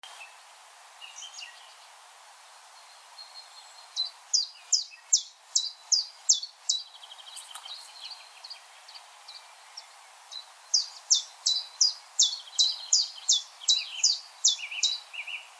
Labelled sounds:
Common Chiffchaff (Phylloscopus collybita)
- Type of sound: song
- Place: augsburg-siebentischwald-ehem. behringer hof, Germany
- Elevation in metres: 500
- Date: 2017-03-28 12:30
- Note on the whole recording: in mixed forest -sound was trapped ..habi: behWESatMOOS-SITTA1